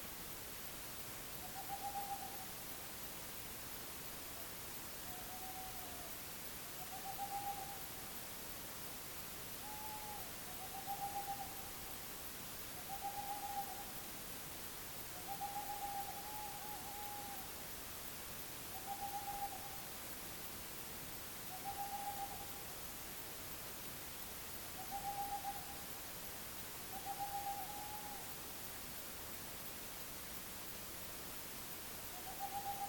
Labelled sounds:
Boreal Owl (Aegolius funereus)